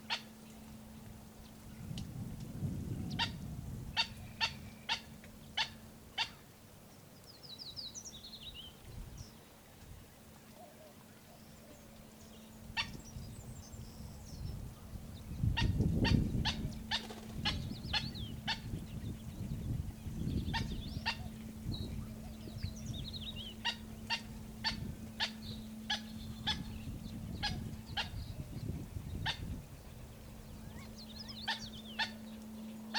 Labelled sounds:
Ridgway's Rail (Rallus obsoletus)
- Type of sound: call